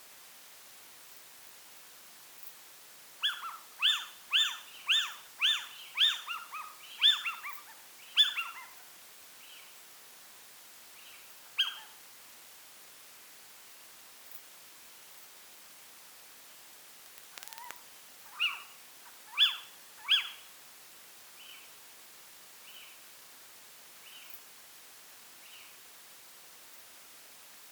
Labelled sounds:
Little Owl (Athene noctua)
- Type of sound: call, song
- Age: adult
- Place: Arrondissement de Châtellerault (near Martaizé), Vienne, Nouvelle-Aquitaine, France
- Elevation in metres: 80
- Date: 2021-08-19 23:00
- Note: Audiomoth v1.1.0